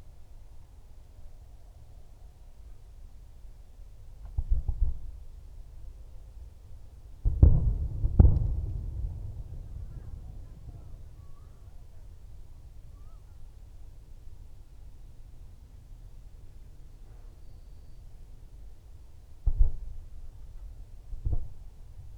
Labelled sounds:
Tawny Owl (Strix aluco)
- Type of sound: call